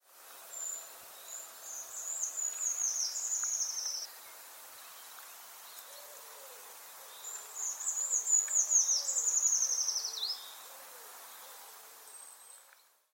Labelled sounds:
Eurasian Treecreeper (Certhia familiaris)
- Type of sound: song
- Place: Königstuhl Heidelberg, Germany
- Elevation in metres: 550
- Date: 2021-04-01 12:43